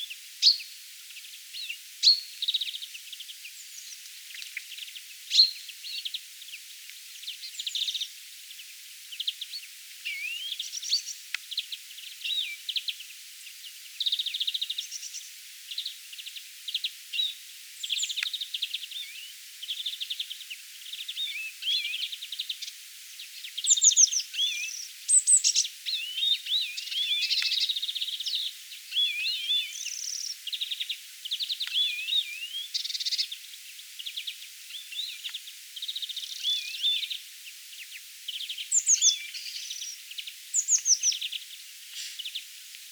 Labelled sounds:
European Greenfinch (Chloris chloris)